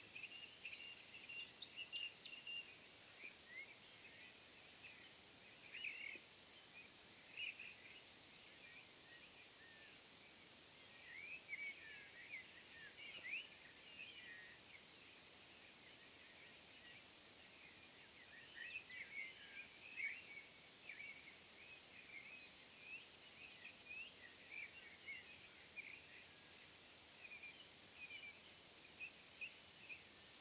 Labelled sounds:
Common Grasshopper Warbler (Locustella naevia)
- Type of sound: song